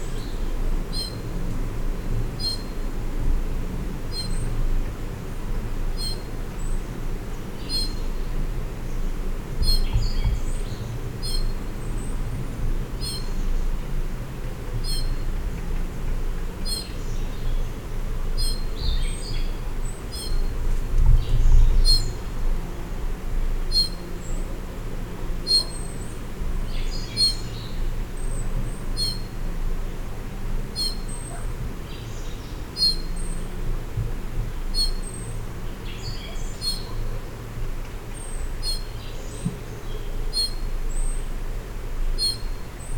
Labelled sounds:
Brown-backed Solitaire (Myadestes occidentalis)